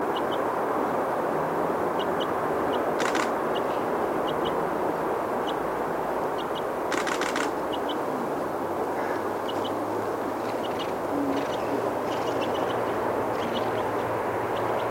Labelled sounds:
Red Crossbill (Loxia curvirostra)
- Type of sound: flight call
- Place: Rose Canyon upper picnic area, Coronado National Forest, Pima County, Arizona, United States
- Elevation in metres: 2200
- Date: 2014-11-15 14:29
- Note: Type 6 red crossbills recorded near the entrance kiosk at Rose Canyon. Seen well with binoculars and photographed while feeding. Very large beaks. There were two birds (one male and one female) that had just finished feeding on cones atop a tree (species unknown). When they took flight they called as they flew south. Flight call type identified by comparing audio spectrograms with figures in Irwin (2010) and Young (2012). The sounds of the wingbeats are superimposed on the flight calls in the latter half of the recording. Flight calls confirmed as type 6 by Matt Young at the Cornell Lab of Ornithology. Equipment: Olympus LS-10, Telinga 22 inch dish, and a Sennheiser ME62 microphone. Modifications to the file: cropped. The sounds of a digital camera photographing the birds and loud wind are also audible